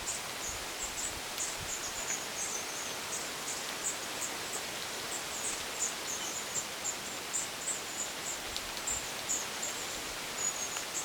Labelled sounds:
Long-tailed Tit (Aegithalos caudatus)
- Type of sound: call